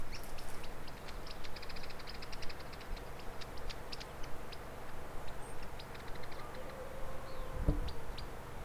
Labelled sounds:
White-throated Tyrannulet (Mecocerculus leucophrys)
- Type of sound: song
- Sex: male
- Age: adult
- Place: Reserva Guaquira, Vereda Pueblo Nuevo, Ubaque, Cundinamarca, Colombia
- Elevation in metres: 2800
- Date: 2020-01-06 06:30
- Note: Male foraging very fast into the branches in forest edge